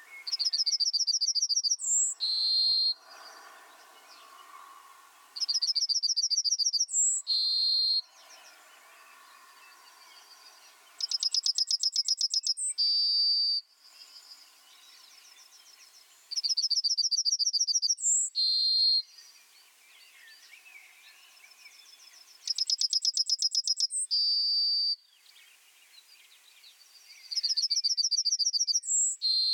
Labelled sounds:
Yellowhammer (Emberiza citrinella)
- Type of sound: song